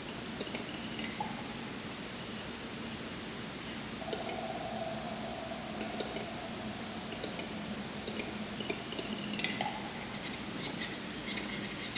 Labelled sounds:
Western Capercaillie (Tetrao urogallus)
- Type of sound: song